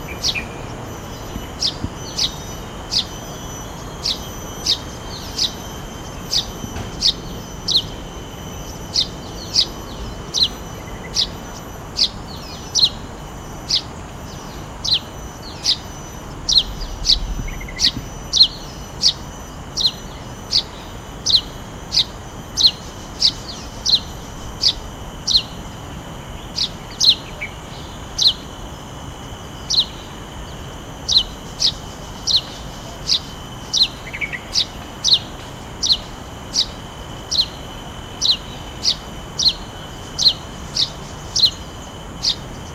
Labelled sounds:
Eurasian Tree Sparrow (Passer montanus)
- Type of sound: song
- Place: Singapore
- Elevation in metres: 30
- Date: 2022-02-03 09:11